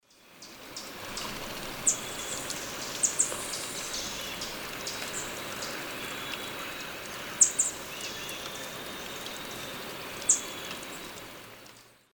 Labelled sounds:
Spotted Tanager (Ixothraupis punctata)
- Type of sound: call
- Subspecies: zamorae
- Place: Napo: km 11.6 Narupa-Loreto road, Ecuador
- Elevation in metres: 1275